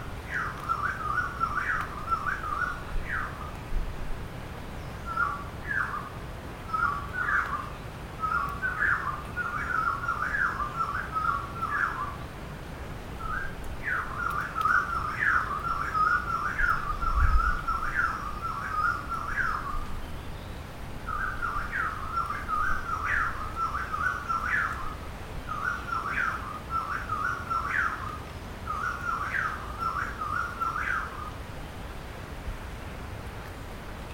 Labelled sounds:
Spotted Wood Quail (Odontophorus guttatus)
- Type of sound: song